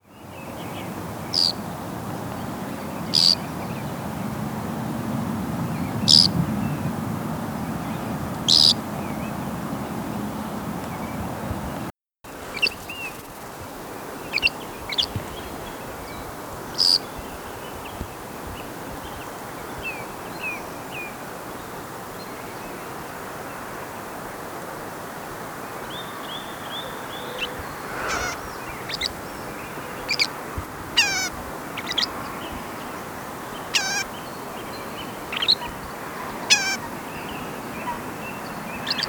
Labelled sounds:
Great Grey Shrike (Lanius excubitor)
- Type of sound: call, song
- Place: Berken, Wangen, Bern, Switzerland
- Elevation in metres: 420
- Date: 2016-03-13 09:49